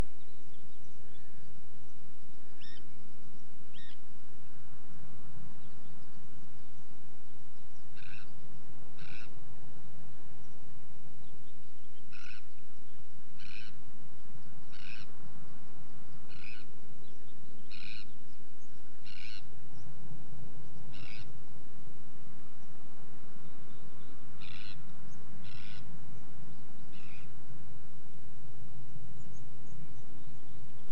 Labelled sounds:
Sandwich Tern (Thalasseus sandvicensis)
- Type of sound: flight call
- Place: Ladys Island Chruch (near Our lady's Island), Wexford, County Wexford, Ireland
- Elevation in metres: 10
- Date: 2022-06-21 07:00